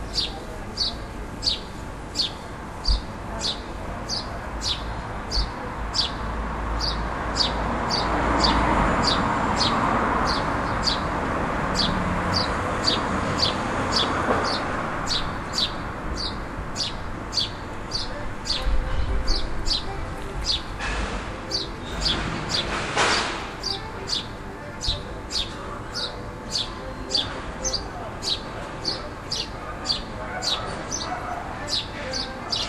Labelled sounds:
House Sparrow (Passer domesticus)